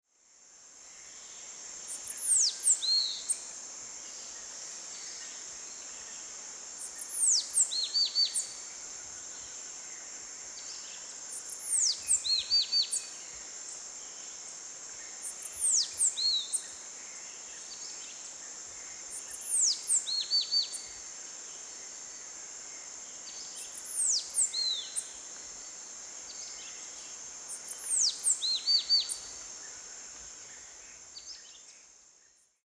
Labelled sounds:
Bananaquit (Coereba flaveola)
- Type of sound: song
- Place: Régina, grande Montagne tortue Bélizon, French Guiana
- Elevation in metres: 300
- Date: 2010-09-23